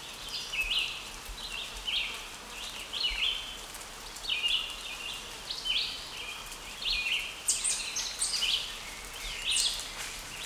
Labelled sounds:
Acadian Flycatcher (Empidonax virescens)
- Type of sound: song